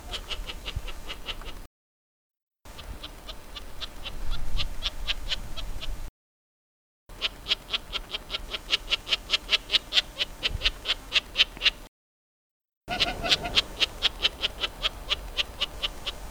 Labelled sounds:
Wattled Jacana (Jacana jacana)
- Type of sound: call
- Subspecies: hypomelaena
- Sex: female
- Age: adult
- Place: El Rincón, Santa Maria, Provincia de Herrera, Panama
- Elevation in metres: 0
- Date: 2015-07-24 11:00
- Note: This jacana was female, visually determined by obvious sexual size dimorphism. Bouts from this individual have been condensed into a single file with 1 second of silence between bouts